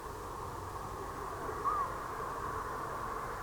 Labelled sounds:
Eurasian Bittern (Botaurus stellaris)
- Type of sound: nocturnal flight call
- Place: Tjele, Viborg Municipality, Central Denmark Region, Denmark
- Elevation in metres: 10
- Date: 2024-03-25 20:00